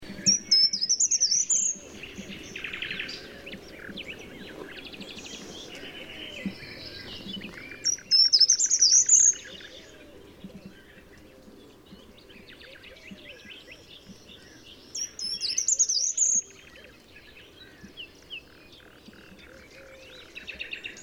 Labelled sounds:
Short-toed Treecreeper (Certhia brachydactyla)
- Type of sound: song
- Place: Agulló, Noguera, Catalunya, Spain
- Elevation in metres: 800
- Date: 2011-04-19 07:55